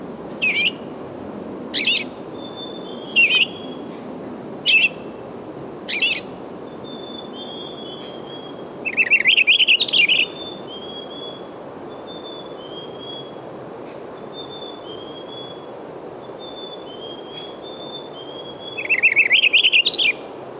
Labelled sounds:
Purple Finch (Haemorhous purpureus)
- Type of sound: song
- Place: Buckhorn Campground, San Gabriel Mountains, Los Angeles County, California, United States
- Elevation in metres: 2000
- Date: 2014-03-29 14:36
- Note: Female purple finch. Seen perched at the top of white fir. Other trees in the area: Jeffrey pine, white alder, incense cedar, sugar pine, and sparse chaparral. North-facing slope with nearby creeks. Equipment: Olympus LS-10S with a Telinga 22 inch paraboloid equipped with a Sennheiser ME62 microphone